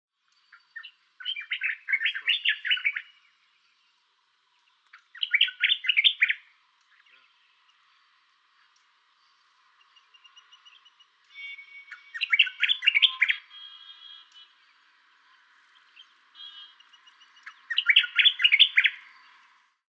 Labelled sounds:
Yellow-throated Bulbul (Pycnonotus xantholaemus)
- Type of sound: song
- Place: Highway 65, Theni County, Tamil Nadu, India
- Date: 2017-04-14 9:30